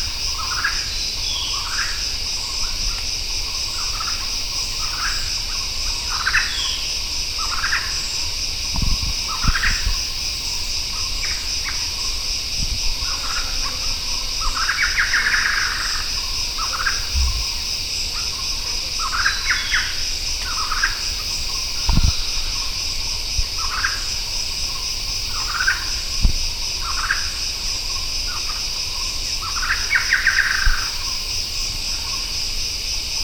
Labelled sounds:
Collared Babbler (Gampsorhynchus torquatus)
- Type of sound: call